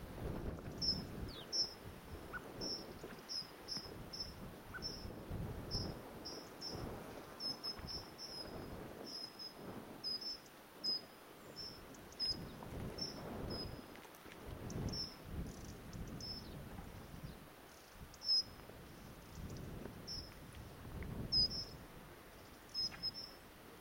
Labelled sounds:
Dunnock (Prunella modularis)
- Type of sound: call
- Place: Ouessant, Finistère, Bretagne, France
- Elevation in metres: 30
- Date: 2019-10-22 09:00